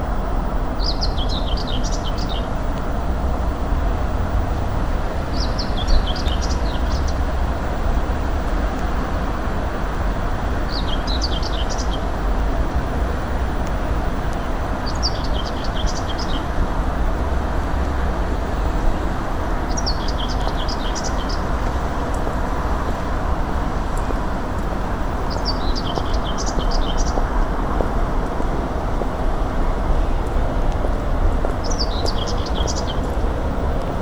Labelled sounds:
Common Whitethroat (Curruca communis)
- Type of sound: song